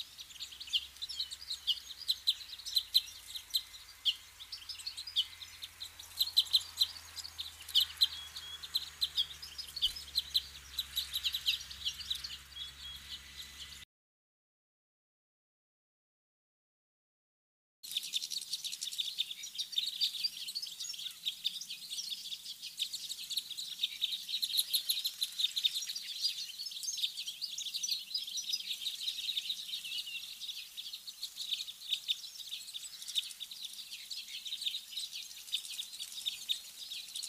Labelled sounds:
Red Crossbill (Loxia curvirostra)